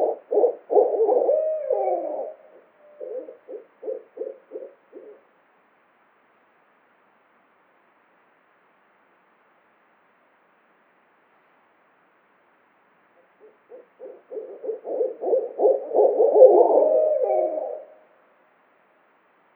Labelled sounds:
Barred Owl (Strix varia)
- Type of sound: song